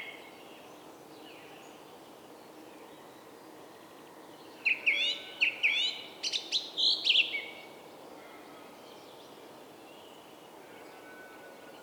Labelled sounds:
Song Thrush (Turdus philomelos)
- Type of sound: song